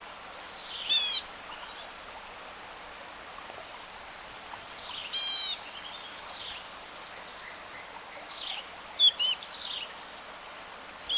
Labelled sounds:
Yellow-bellied Prinia (Prinia flaviventris)
- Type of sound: song
- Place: Tabin Wildlife Preserve, Lahad Datu, Sabah, Malaysia
- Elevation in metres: 280
- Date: 2013-08-24 13:00